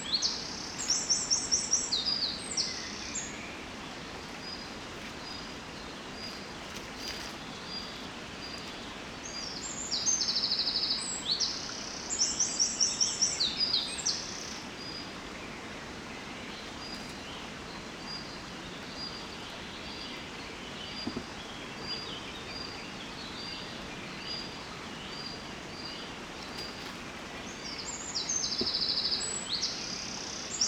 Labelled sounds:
Eurasian Wren (Troglodytes troglodytes)
- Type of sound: song